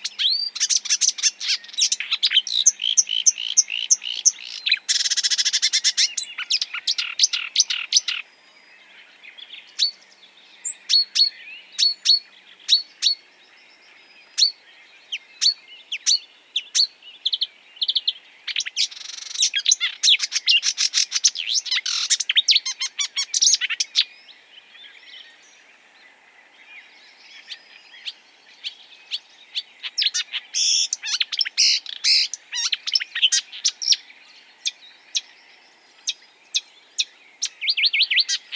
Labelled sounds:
Marsh Warbler (Acrocephalus palustris)
- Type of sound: song